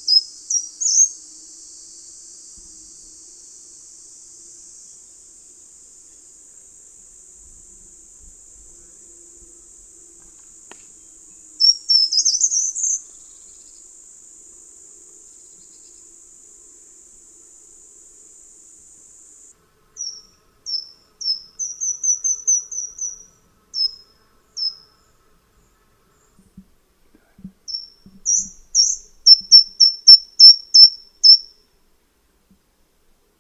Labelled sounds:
Short-toed Treecreeper (Certhia brachydactyla)